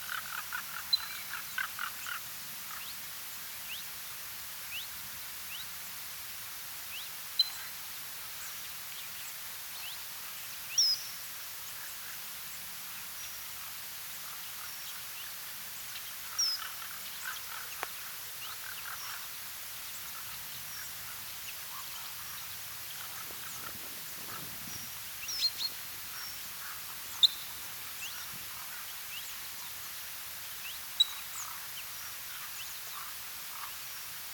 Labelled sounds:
Little Grebe (Tachybaptus ruficollis)
- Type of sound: call
- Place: Odra, Grad Zagreb, City of Zagreb, Croatia
- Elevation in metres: 110
- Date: 2023-10-29 10:30